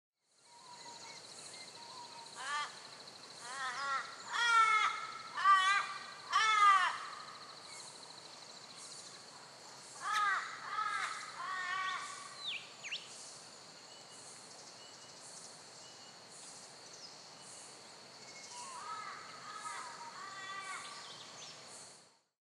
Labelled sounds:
Australian Raven (Corvus coronoides)
- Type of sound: call
- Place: Koombooloomba, Tablelands Regional, Queensland, Australia
- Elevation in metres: 700
- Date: 2020-01-19 09:00